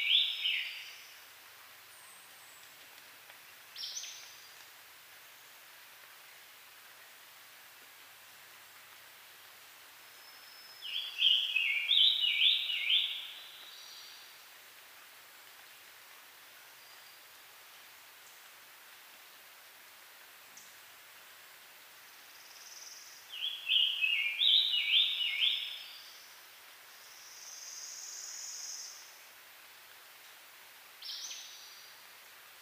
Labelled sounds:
Scarlet Tanager (Piranga olivacea)